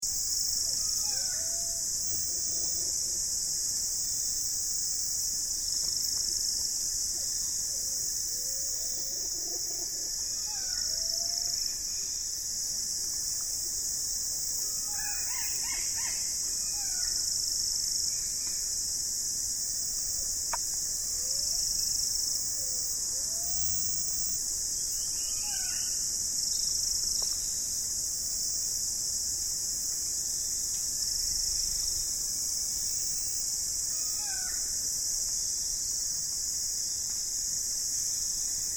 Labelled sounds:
Blue-backed Parrot (Tanygnathus sumatranus)
- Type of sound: call
- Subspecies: sumatranus
- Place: north of Kawalu, Peleng (site 1), Indonesia
- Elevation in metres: 20
- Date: 2011-06-27 08:15
- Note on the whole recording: Seems to be two birds. Not seen